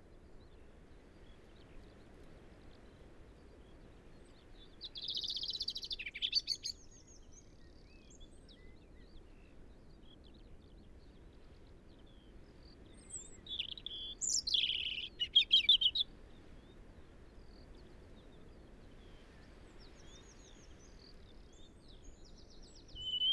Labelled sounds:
European Robin (Erithacus rubecula)
- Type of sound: song